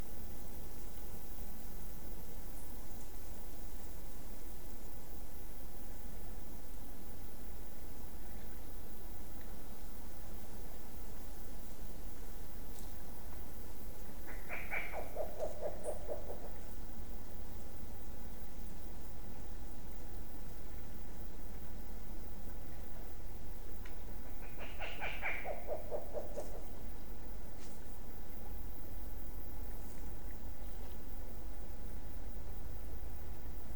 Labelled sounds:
Rufous-legged Owl (Strix rufipes)